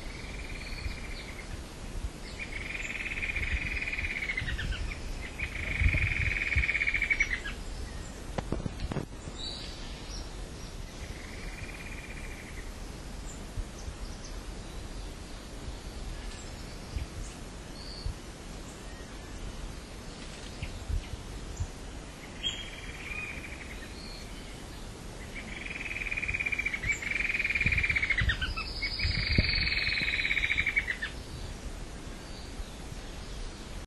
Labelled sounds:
Black-capped Antwren (Herpsilochmus atricapillus)
- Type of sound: song